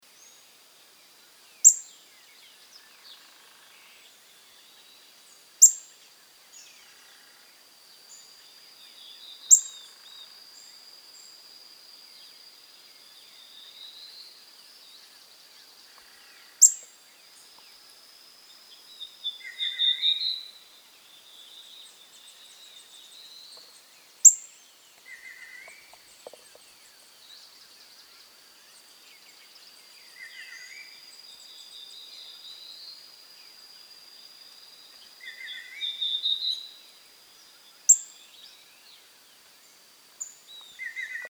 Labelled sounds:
Yellow-olive Flatbill (Tolmomyias sulphurescens)
- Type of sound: call
- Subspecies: aequatorialis
- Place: Jorupe NR, Loja, Ecuador
- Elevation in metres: 650
- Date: 2018-03-26